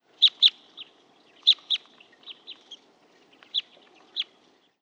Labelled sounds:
Parrot Crossbill (Loxia pytyopsittacus)
- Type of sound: flight call
- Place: Bäcksjön, Umeå, Västerbottens län, Sweden
- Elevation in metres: 70
- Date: 2021-10-24 08:00